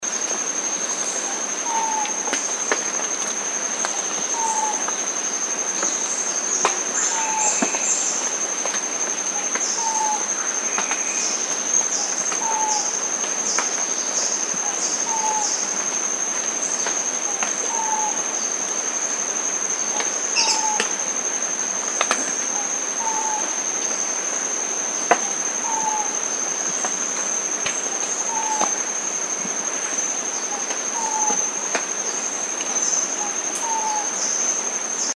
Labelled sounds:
Purple Quail-Dove (Geotrygon purpurata)
- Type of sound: song
- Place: Reserva Mangaloma, Pichincha, Ecuador
- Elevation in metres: 820
- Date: 2006-12-22 10:13